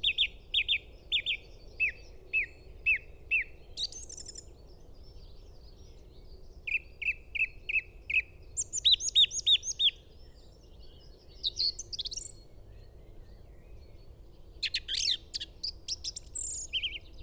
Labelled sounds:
Song Thrush (Turdus philomelos)
- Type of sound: song